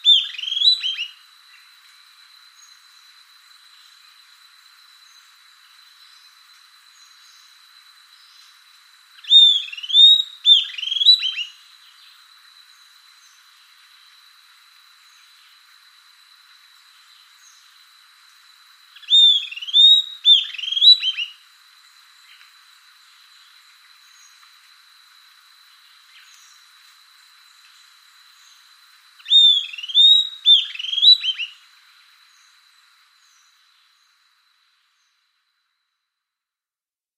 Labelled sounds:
Southern Antpipit (Corythopis delalandi)
- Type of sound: song